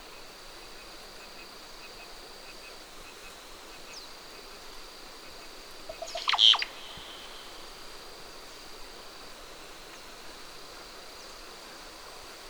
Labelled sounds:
Dusky-green Oropendola (Psarocolius atrovirens)
- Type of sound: song